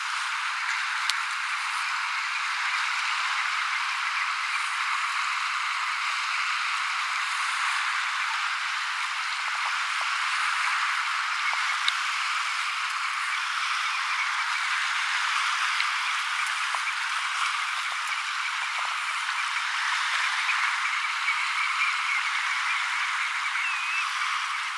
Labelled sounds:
Grey Plover (Pluvialis squatarola)
- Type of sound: call, pip
- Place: Sandy Hook, Monmouth Co., NJ, United States
- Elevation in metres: 0
- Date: 2020-10-31 06:30